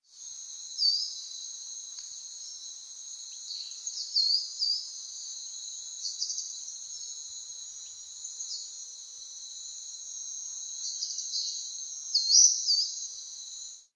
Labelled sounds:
Mishana Tyrannulet (Zimmerius villarejoi)
- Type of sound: call
- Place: Quebrada Upaquihua, San Martín, Peru
- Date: 2008-01-02 10:00
- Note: ID certainty 95%. (Archiv. tape 525 side A track 57 seq. B)